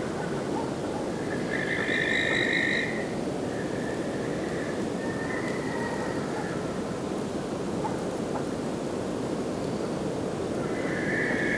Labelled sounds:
Western Barn Owl (Tyto alba)